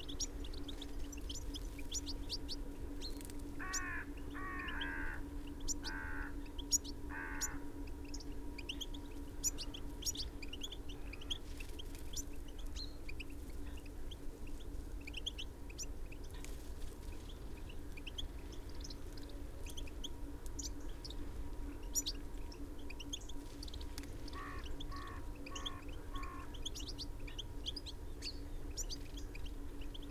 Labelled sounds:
European Goldfinch (Carduelis carduelis)